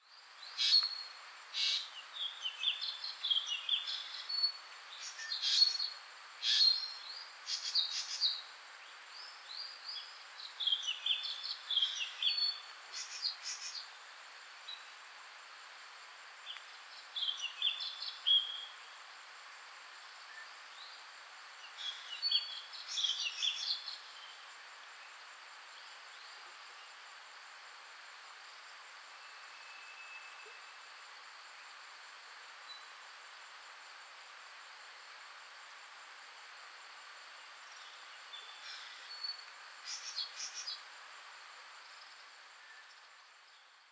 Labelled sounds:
Hair-crested Drongo (Dicrurus hottentottus)
- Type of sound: song
- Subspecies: hottentottus
- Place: Nam Nern Night Safari, Houaphanh, Laos
- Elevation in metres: 600
- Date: 2022-04-11 14:30